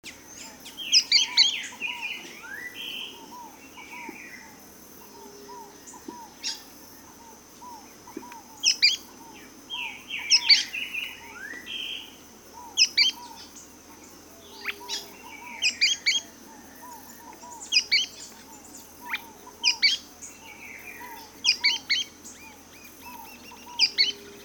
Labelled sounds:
Sooty-fronted Spinetail (Synallaxis frontalis)
- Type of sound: call, song
- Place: Januária, Minas Gerais, Brazil
- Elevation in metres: 480
- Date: 2002-02-10 09:42
- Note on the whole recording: Riparian thickets along left bank of Rio São Francisco